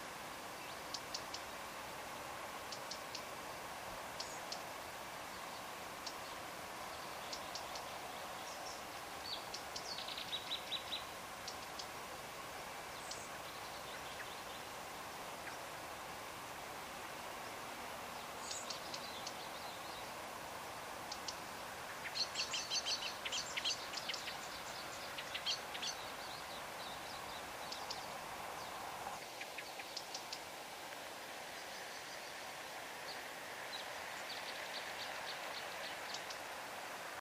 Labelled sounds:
Common Redstart (Phoenicurus phoenicurus)
- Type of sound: call